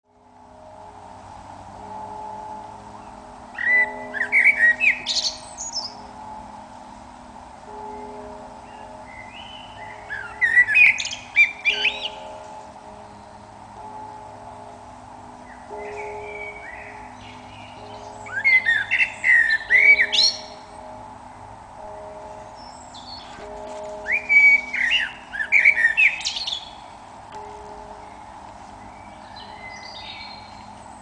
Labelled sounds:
Common Blackbird (Turdus merula)
- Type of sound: song
- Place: Haagse Bos O, Den Haag, ZH, Netherlands
- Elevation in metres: 2
- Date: 2010-05-04 20:40
- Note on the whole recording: With the bell of commemoration evening at the Waalsdorpervlakte carried by the wind. Recorded in mono with Sony Cybershot DSC-S600